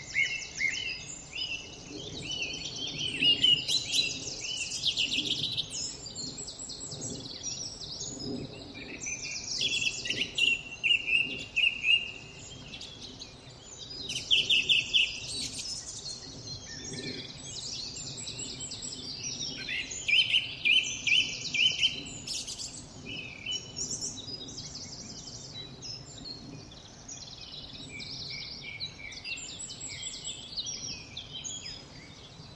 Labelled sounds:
Song Thrush (Turdus philomelos)
- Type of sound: song